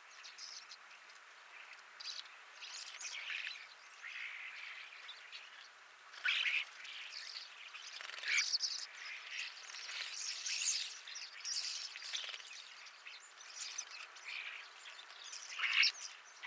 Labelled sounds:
Common Starling (Sturnus vulgaris)